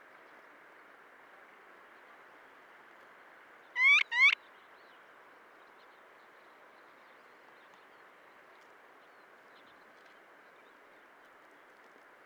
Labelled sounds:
Surfbird (Calidris virgata)
- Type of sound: call